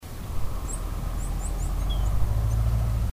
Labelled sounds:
Cinnamon Warbling Finch (Poospiza ornata)
- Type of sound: call
- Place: Aeropuerto de la ciudad de La Rioja, prov. La Rioja, Argentina
- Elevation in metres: 200
- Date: 2012-04-24